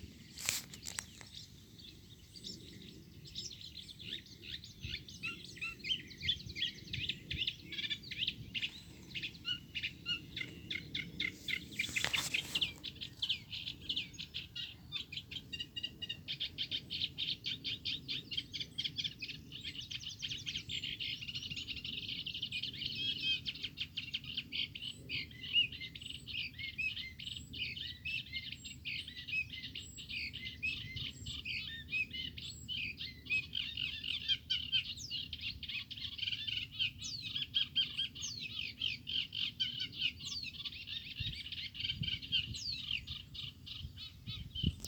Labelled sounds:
Eurasian Reed Warbler (Acrocephalus scirpaceus)